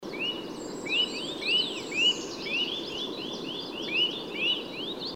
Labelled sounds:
Eurasian Nuthatch (Sitta europaea)
- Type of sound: call
- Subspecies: asiatica
- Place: Bjelaja Uba, Kazakhstan
- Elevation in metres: 738
- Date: 2011-05-20 07:09